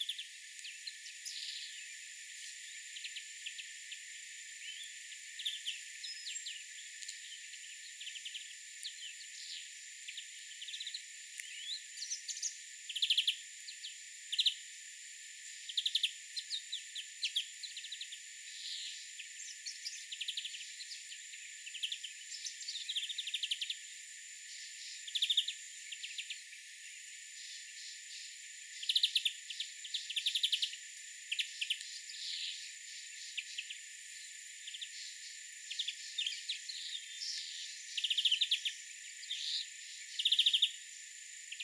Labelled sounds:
European Greenfinch (Chloris chloris)
- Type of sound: call